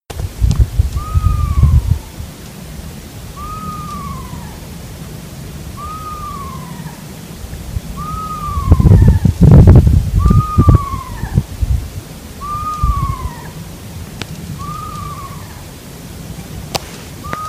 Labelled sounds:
Eastern Screech Owl (Megascops asio)
- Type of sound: song
- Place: Nicollet Township (near Nicollet), Nicollet County, Minnesota, United States
- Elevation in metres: 300
- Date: 2018-01-03 07:00
- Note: Whinny call in response to trill playback